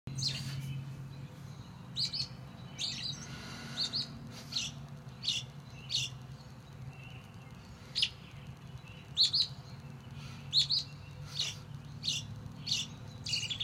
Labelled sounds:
American Robin (Turdus migratorius)
- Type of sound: call, song
- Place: Chicago (near Omaha), Douglas County, Nebraska, United States
- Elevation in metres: 400
- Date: 2019-03-27 07:00